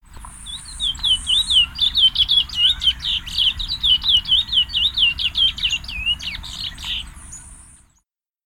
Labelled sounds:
Chestnut-bellied Seed Finch (Sporophila angolensis)
- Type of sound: song
- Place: BDFFP, Amazonas state, Brazil
- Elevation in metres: 110